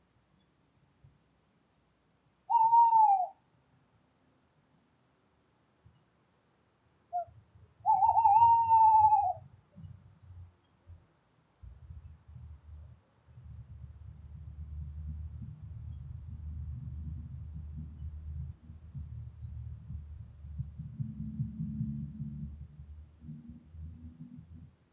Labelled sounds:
Tawny Owl (Strix aluco)